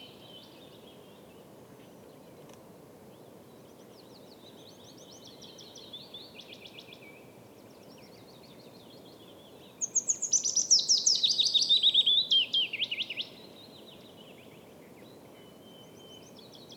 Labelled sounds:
Willow Warbler (Phylloscopus trochilus)
- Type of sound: song